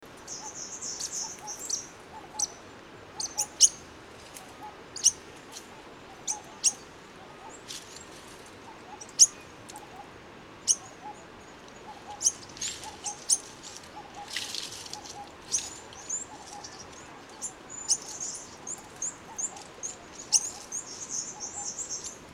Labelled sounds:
Black-winged Red Bishop (Euplectes hordeaceus)
- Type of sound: call
- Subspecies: craspedopterus
- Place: Gibe Gorge, Ethiopia
- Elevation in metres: 1600
- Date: 2015-01-12 08:50
- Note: calls from a non-breeding plumaged (probable female) bird that was part of a small flock in a weed-choked drainage through disturbed thornscrub. Song from another bird audible in the background